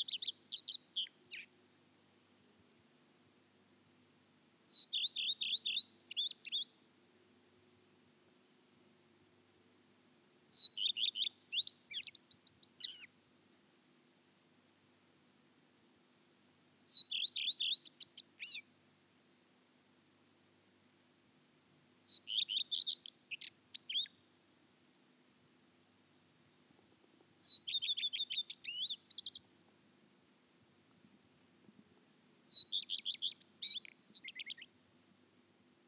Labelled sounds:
Common Redstart (Phoenicurus phoenicurus)
- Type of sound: song